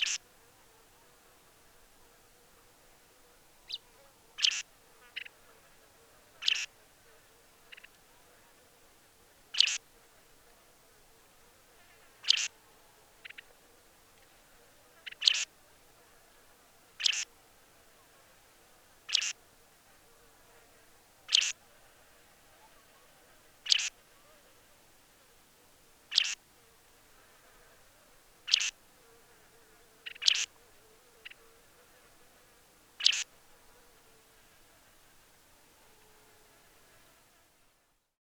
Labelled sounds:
Great Grey Shrike (Lanius excubitor)
- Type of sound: song